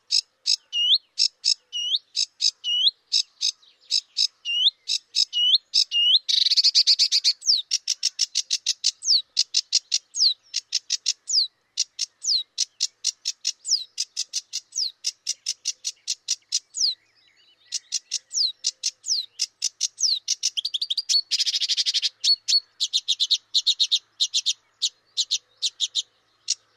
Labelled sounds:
Sedge Warbler (Acrocephalus schoenobaenus)
- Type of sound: song